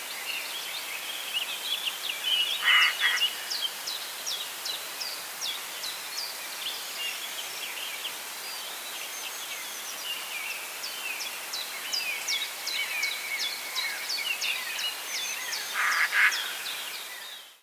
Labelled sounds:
Eurasian Jay (Garrulus glandarius)
- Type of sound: call